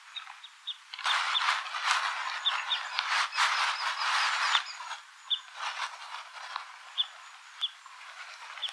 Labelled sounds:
Parrot Crossbill (Loxia pytyopsittacus)
- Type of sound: flight call
- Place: Strängnäs Municipality, Södermanland County, Sweden
- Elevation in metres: 20
- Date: 2022-09-18 09:40